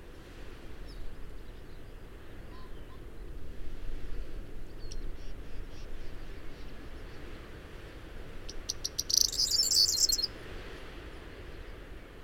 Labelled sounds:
Corn Bunting (Emberiza calandra)
- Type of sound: song